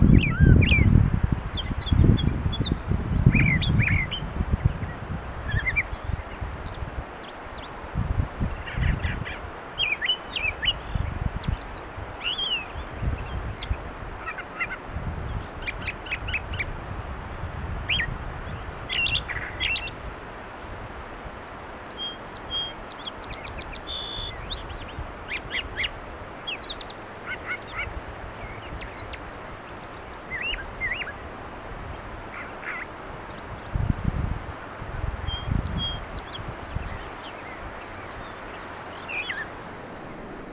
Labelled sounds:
Brown Thrasher (Toxostoma rufum)
- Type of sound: song
- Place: Sandy River Road, Norridgewock, Somerset County, Maine, United States
- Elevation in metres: 60
- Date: 2019-05-06 09:39
- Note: Recorded at a range of about 10 meters while the bird was perched in a clump of trees surrounded by fields. Equipment: Sony PCM-M10 and a Sennheiser ME67. Edits: trimmed and normalized to -3 dB